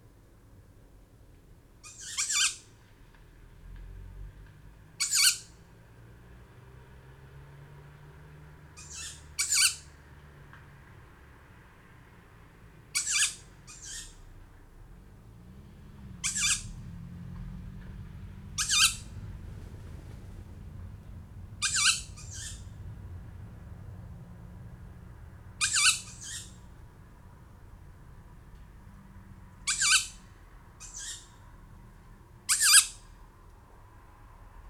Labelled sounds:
Tawny Owl (Strix aluco)
- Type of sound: begging call